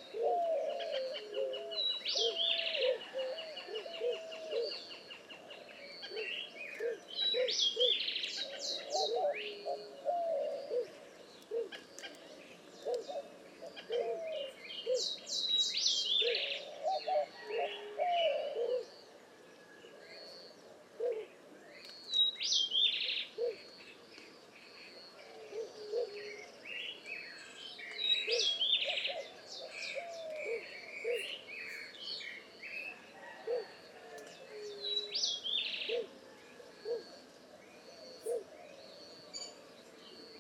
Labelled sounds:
Russet-crowned Motmot (Momotus mexicanus)